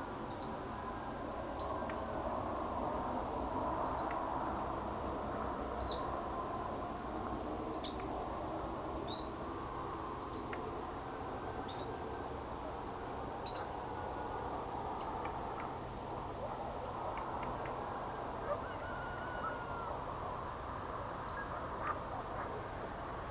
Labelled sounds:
Common Chiffchaff (Phylloscopus collybita)
- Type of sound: call